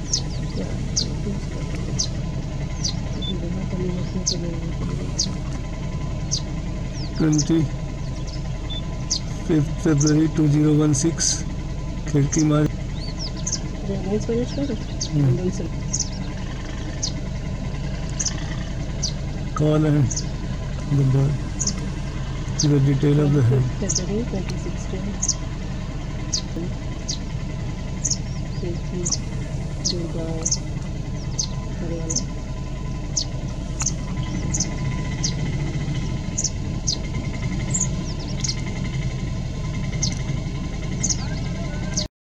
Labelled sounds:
Sind Sparrow (Passer pyrrhonotus)
- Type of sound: song